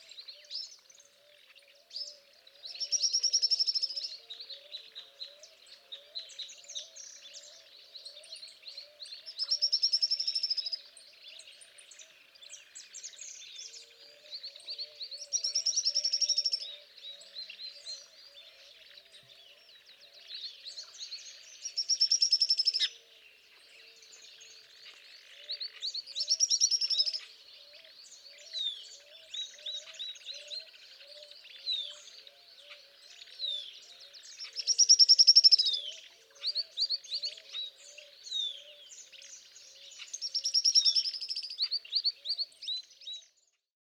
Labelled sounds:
Stripe-crowned Spinetail (Cranioleuca pyrrhophia)
- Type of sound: song